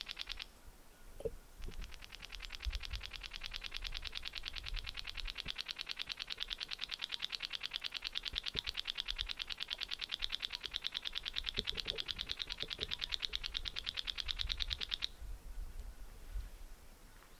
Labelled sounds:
Brown Bush Warbler (Locustella luteoventris)